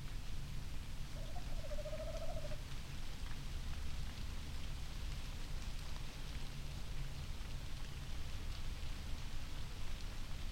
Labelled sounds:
Tawny Owl (Strix aluco)
- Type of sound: call